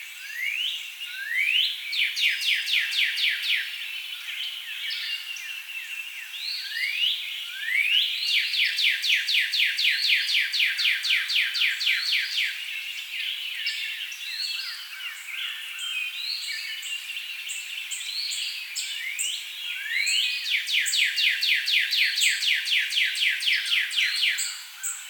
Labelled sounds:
Northern Cardinal (Cardinalis cardinalis)
- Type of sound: song
- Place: Hendrix Habitat - Fairview, Williamson County, Tennessee, United States
- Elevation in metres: 260
- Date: 2020-05-30 05:00